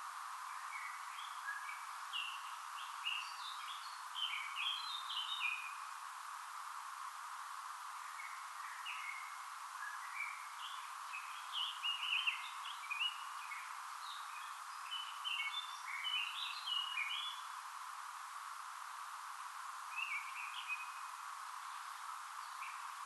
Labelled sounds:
Eurasian Blackcap (Sylvia atricapilla)
- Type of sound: song